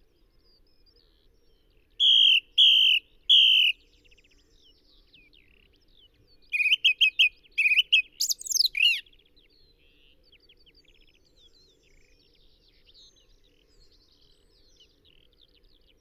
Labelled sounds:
Song Thrush (Turdus philomelos)
- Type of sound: song